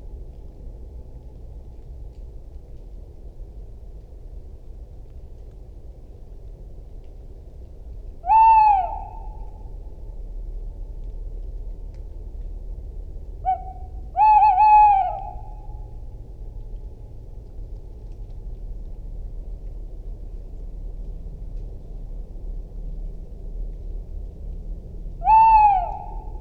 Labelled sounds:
Tawny Owl (Strix aluco)
- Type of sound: song